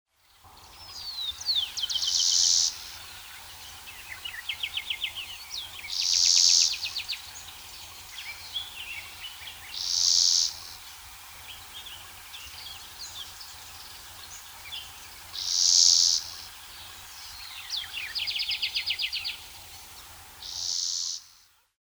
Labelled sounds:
Band-tailed Seedeater (Catamenia analis)
- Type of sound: song
- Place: Bogota, Quebrada la Vieja, Colombia
- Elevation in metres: 2700
- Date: 2002-12-12 07:00